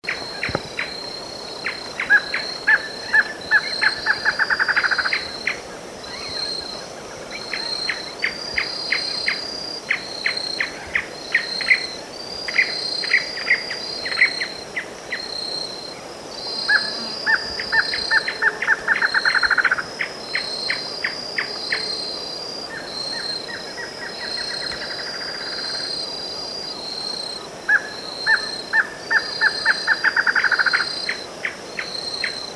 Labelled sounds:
Southern White-fringed Antwren (Formicivora grisea)
- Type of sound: call, song
- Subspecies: grisea
- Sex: female, male
- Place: Novo Progresso, State of Pará, Brazil
- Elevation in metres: 260
- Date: 2019-06-18 07:00